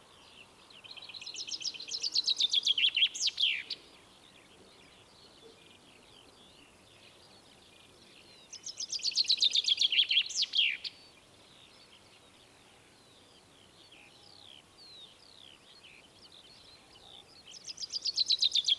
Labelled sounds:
Common Chaffinch (Fringilla coelebs)
- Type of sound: song